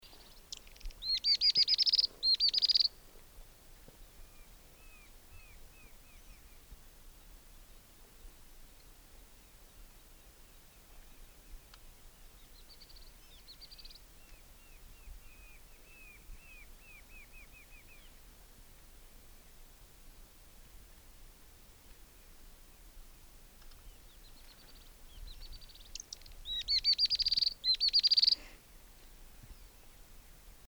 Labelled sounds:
Itatiaia Spinetail (Asthenes moreirae)
- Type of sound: song
- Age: adult
- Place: Parna Caparaó, Alto Caparaó, Minas Gerais, Brazil
- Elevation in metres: 2400
- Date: 2017-08-16 17:00